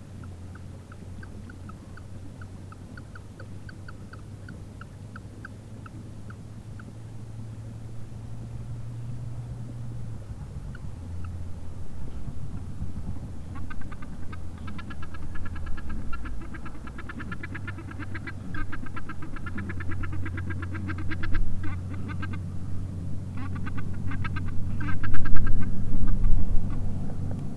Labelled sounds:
Andean Goose (Chloephaga melanoptera)
- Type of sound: call